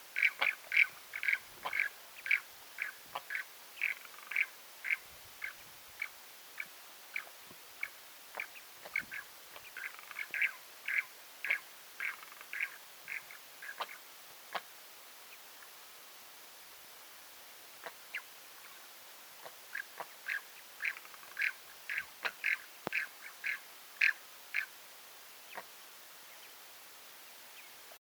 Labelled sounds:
Flying Steamer Duck (Tachyeres patachonicus)
- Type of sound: call